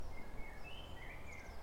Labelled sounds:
Common Blackbird (Turdus merula)
- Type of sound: song
- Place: Spain Tarragonès (near Cambrils), Tarragona, Catalunya, Spain
- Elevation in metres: 30
- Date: 2020-05-11 09:30